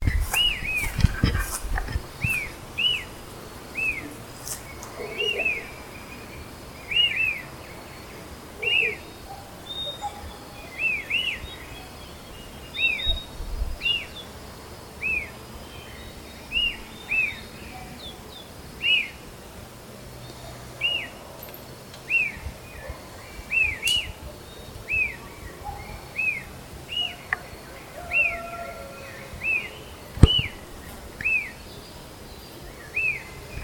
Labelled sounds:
Chilean Elaenia (Elaenia chilensis)
- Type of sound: song
- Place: Samambaia - UFG, Brazil
- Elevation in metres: 750
- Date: 2020-07-08 05:30